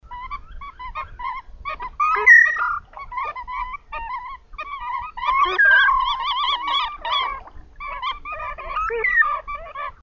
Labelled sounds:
Hooded Grebe (Podiceps gallardoi)
- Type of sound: call, song
- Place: Santa Cruz province, Argentina
- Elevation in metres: 800
- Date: 2002-12-03 16:30